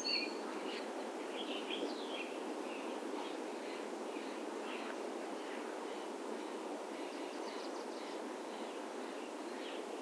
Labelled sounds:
Hermit Warbler (Setophaga occidentalis)
- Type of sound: song